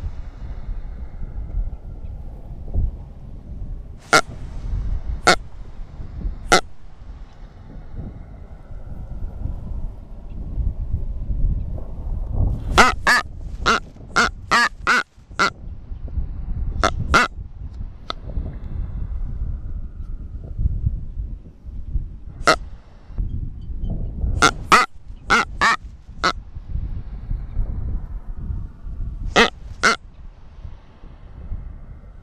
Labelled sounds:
Brown Booby (Sula leucogaster)
- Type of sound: call